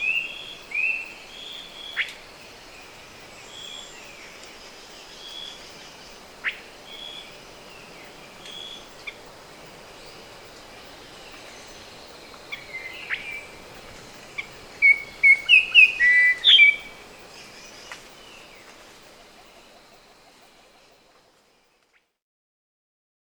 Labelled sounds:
Philippine Bulbul (Hypsipetes philippinus)
- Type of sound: song